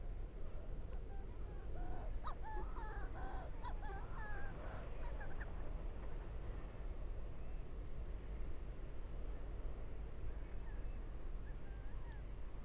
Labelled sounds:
Manx Shearwater (Puffinus puffinus)
- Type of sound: call, song
- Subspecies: puffinus
- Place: Skokholm Island, Pembrokeshire, Wales, United Kingdom
- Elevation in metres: 30
- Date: 2016-05-22 00:12